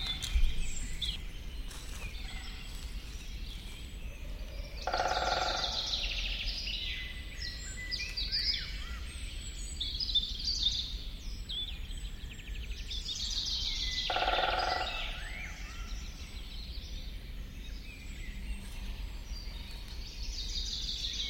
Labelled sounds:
Great Spotted Woodpecker (Dendrocopos major)